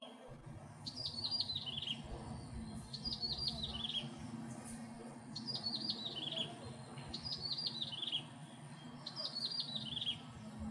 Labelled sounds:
Yellow-bellied Prinia (Prinia flaviventris)
- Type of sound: song
- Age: adult
- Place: Xia Men Shi, Fu Jian Sheng, China
- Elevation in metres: 0
- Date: 2023-04-25 16:14